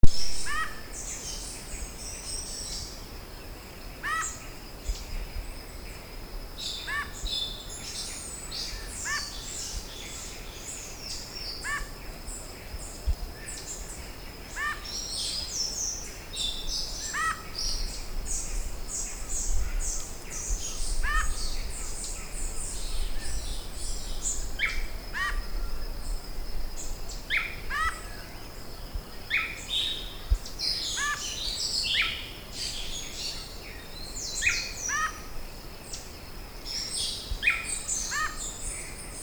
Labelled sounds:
Blue Manakin (Chiroxiphia caudata)
- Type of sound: call, song
- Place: Ilhabela, São Paulo, Brazil
- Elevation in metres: 190
- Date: 2012-09-06 07:30
- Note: Several males calls and songs. Dense primary forest